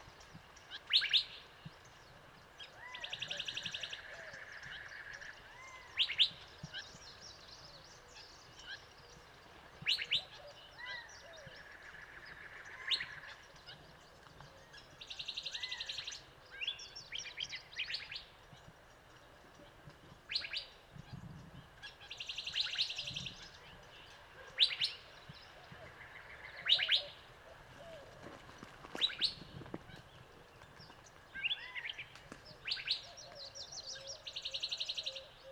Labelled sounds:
Curve-billed Thrasher (Toxostoma curvirostre)